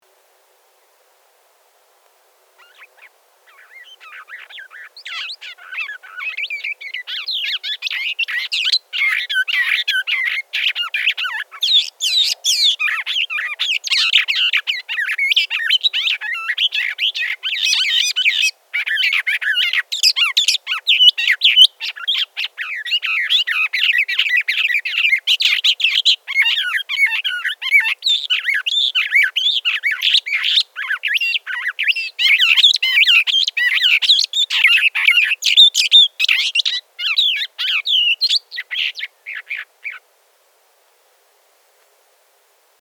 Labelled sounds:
Bendire's Thrasher (Toxostoma bendirei)
- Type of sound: song
- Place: near Arizona City, Pinal Co., Arizona, United States
- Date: 2008-02-22 07:10
- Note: same bird as XC 18036 and 18037; this is one of the longer strophes I recorded from this bird